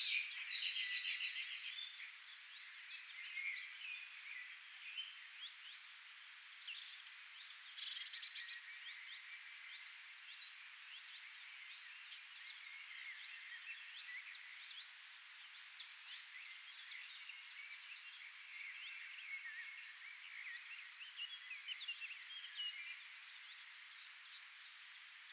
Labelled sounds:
Yellowhammer (Emberiza citrinella)
- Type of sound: call